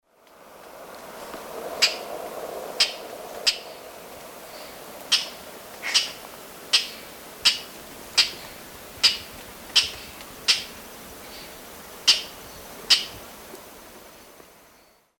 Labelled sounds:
Fasciated Wren (Campylorhynchus fasciatus)
- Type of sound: call
- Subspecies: pallescens
- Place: Loja: 1 km N of Sabiango, Ecuador
- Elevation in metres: 850